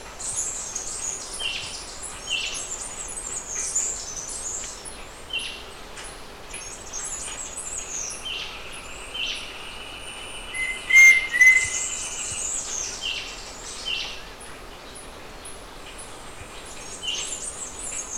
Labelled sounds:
Yellow-breasted Antpitta (Grallaria flavotincta)
- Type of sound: song